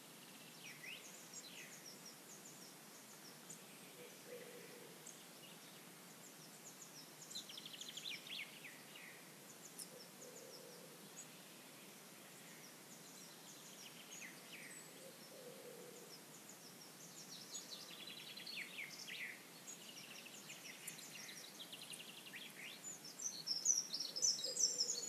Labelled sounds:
Common Wood Pigeon (Columba palumbus)